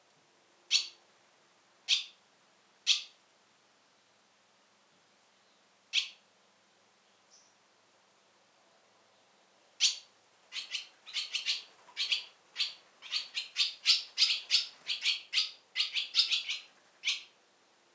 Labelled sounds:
Barn Swallow (Hirundo rustica)
- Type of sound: alarm call, call, flight call
- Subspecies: rustica
- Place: Paslières, Puy-de-Dôme, Auvergne-Rhône-Alpes, France
- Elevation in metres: 400
- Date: 2019-08-08 11:00
- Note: Remotely recorded (a few seconds after XC492099 and XC492100) in a garden shed with one natural nest (active this season, current status unclear) where ~12 adult birds like to hang out. Distance: ~2m Equipment: Tascam DR-100mkIII + Sennheiser ME66/K6 + Rycote Super Softie Edits: -6dB high-pass filter at 500Hz